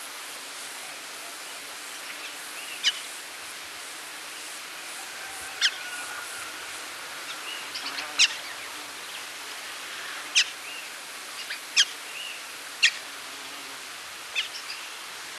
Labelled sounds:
Diuca Finch (Diuca diuca)